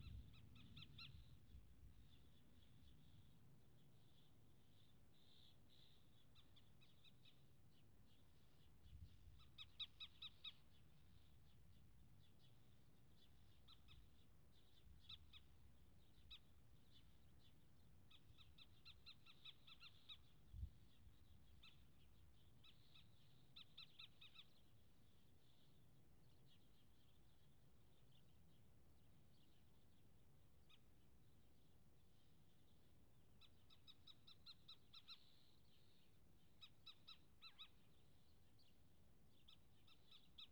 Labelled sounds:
Little Owl (Athene noctua)
- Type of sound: call